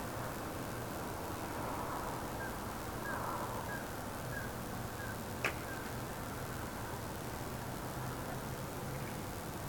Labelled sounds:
Common Scoter (Melanitta nigra)
- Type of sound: nocturnal flight call
- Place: Great Britain (near Highbridge), Somerset, England, United Kingdom
- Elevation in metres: 10
- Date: 2022-03-25 00:00
- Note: Clear night, sounds familiar?